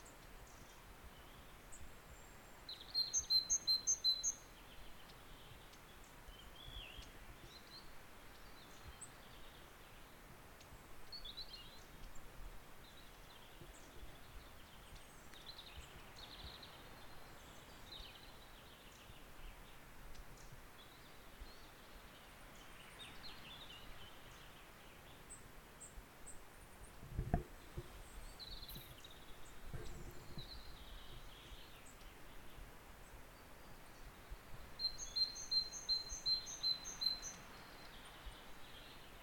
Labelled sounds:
Great Tit (Parus major)
- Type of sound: song
- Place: Kinloch, Isle of Rum, Scotland, United Kingdom
- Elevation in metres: 10
- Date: 2021-03-27 09:26